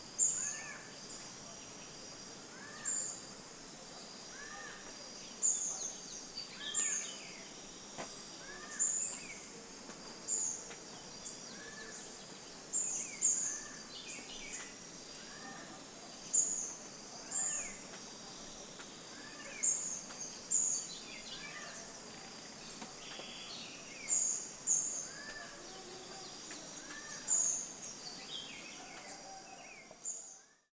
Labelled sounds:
Black Jacobin (Florisuga fusca)
- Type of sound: canto